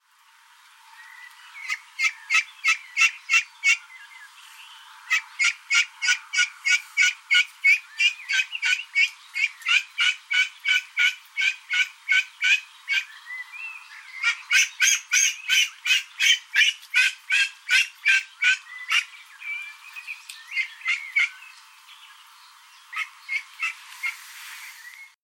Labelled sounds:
Mallard (Anas platyrhynchos)
- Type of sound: call
- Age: juvenile
- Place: Konstanz (near Bodman-Ludwigshafen), Freiburg, Baden-Wurttemberg, Germany
- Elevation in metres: 400
- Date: 2013-06-30 17:30
- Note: ca 3 weeks old, with no family